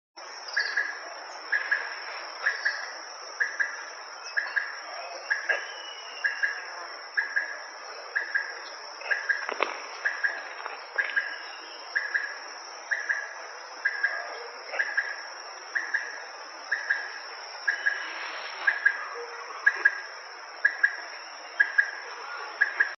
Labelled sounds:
Speckled Tinkerbird (Pogoniulus scolopaceus)
- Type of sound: call
- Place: Buhoma2, Bwindi Impenetrable Forest, Uganda
- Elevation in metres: 1500
- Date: 2010-06-14 12:07